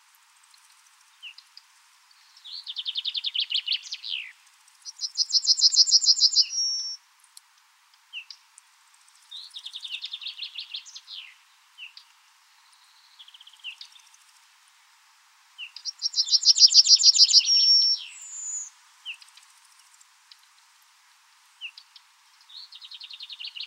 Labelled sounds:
Whinchat (Saxicola rubetra)
- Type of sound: call